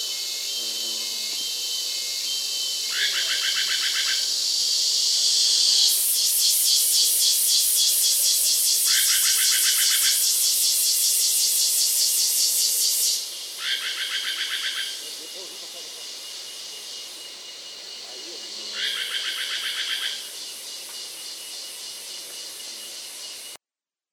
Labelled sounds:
Para Foliage-gleaner (Automolus paraensis)
- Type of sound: song